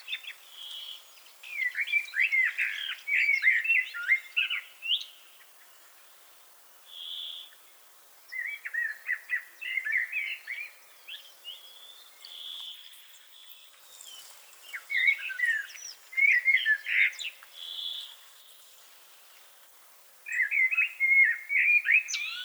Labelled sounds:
Common Blackbird (Turdus merula)
- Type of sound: song